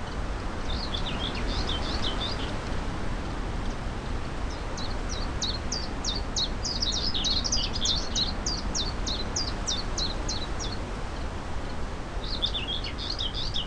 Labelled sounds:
Common Chiffchaff (Phylloscopus collybita)